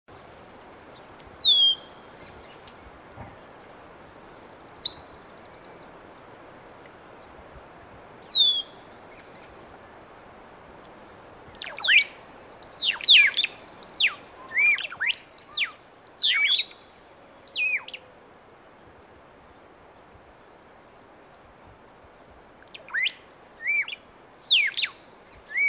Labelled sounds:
Scrub Blackbird (Dives warczewiczi)
- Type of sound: song
- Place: Bosque Cachil, Peru
- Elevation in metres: 2500
- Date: 2010-07-17 07:40
- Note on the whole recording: natural vocalization. recored in scrub at edge of wheat field. Male observed giveing song while elevating his breast feathers and pumping body up and down